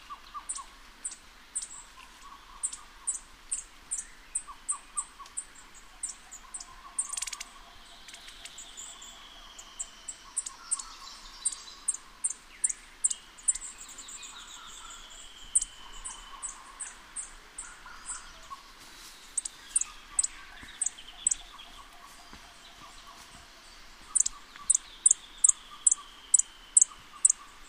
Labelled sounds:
Grey-crowned Tetraka (Xanthomixis cinereiceps)
- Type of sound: call